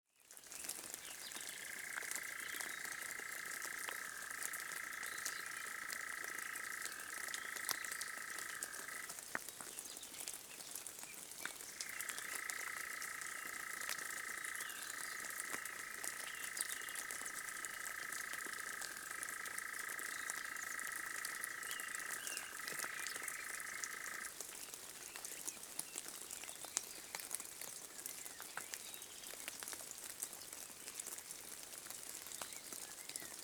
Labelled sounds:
European Nightjar (Caprimulgus europaeus)
- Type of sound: song
- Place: Khakestar, Razavi Khorasan Province, Iran
- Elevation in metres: 1800
- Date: 2022-05-03 05:05